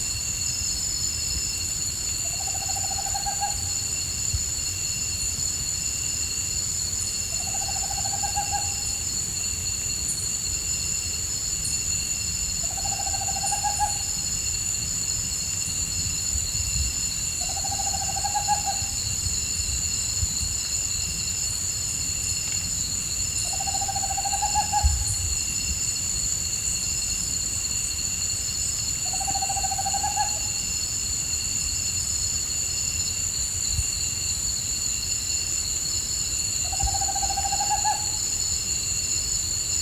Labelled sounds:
Tropical Screech Owl (Megascops choliba)
- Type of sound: song